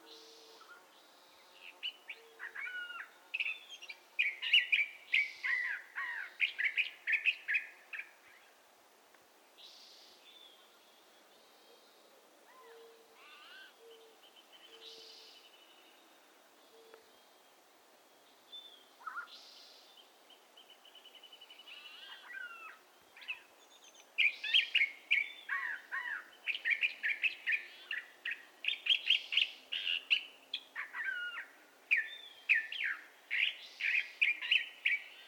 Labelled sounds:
California Thrasher (Toxostoma redivivum)
- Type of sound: song